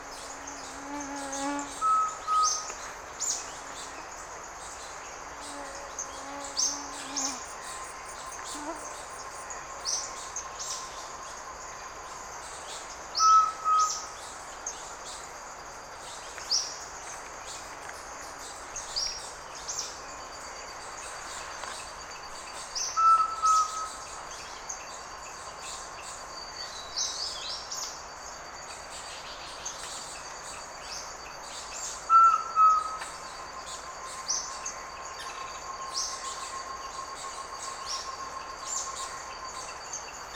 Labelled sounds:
East Brazilian Pygmy Owl (Glaucidium minutissimum)
- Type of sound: song
- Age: adult
- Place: São Francisco do Sul, Santa Catarina, Brazil
- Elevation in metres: 200
- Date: 2020-01-17 08:25